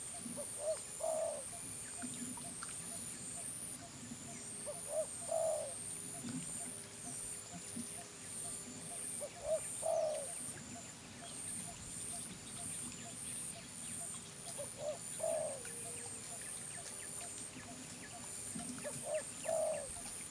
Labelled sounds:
Spotted Dove (Spilopelia chinensis)
- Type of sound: song
- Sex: male
- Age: adult
- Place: Song Phi Nong, Kaeng Krachan District, Phetchaburi, Thailand
- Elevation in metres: 110
- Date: 2023-11-24 08:10